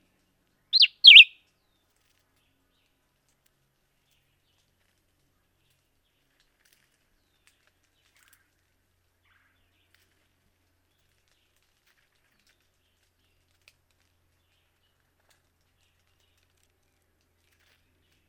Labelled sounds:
Black-whiskered Vireo (Vireo altiloquus)
- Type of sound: song